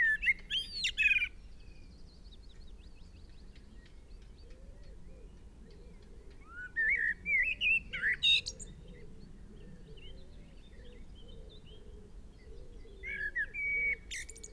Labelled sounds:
Common Blackbird (Turdus merula)
- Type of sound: song